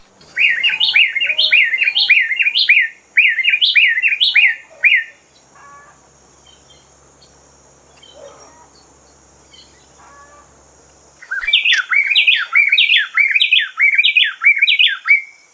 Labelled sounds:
Buff-breasted Wren (Cantorchilus leucotis)
- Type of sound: song
- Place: Santa Rita do Novo Destino, Goiás, Chácara Jayrson, Brazil
- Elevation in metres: 500
- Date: 2018-12-27 8:32